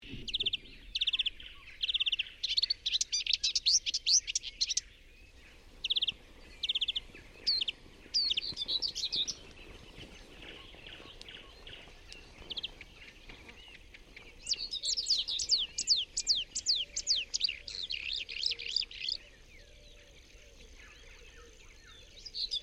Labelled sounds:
Marsh Warbler (Acrocephalus palustris)
- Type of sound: song
- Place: Ekholmen, Trögden, Uppland, Sweden
- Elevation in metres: 0
- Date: 2017-06-15 00:00
- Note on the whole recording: Törns, näkterg mest vä. Ev. interaktion törns. Härmar sävs 08:50, 16:10? Erythrops 13:09, 22:14? Bodessa 24:32. Intressant 14:50. Assoc. verklig kaja-kaja-gröngöling 19:52. Härmn törns sång 25:02, 24:54